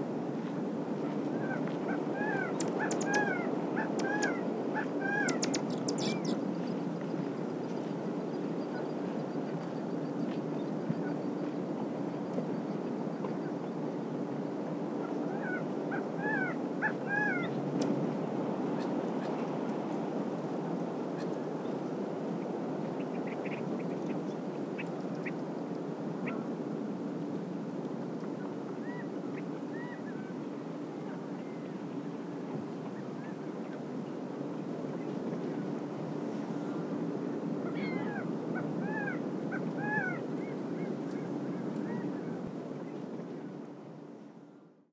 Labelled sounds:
Gambel's Quail (Callipepla gambelii)